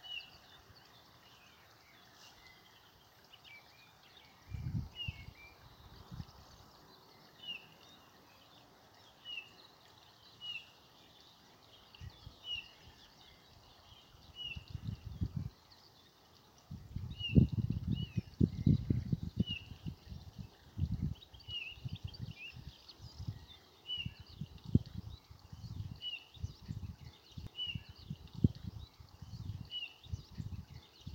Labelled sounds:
Eurasian Bullfinch (Pyrrhula pyrrhula)
- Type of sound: call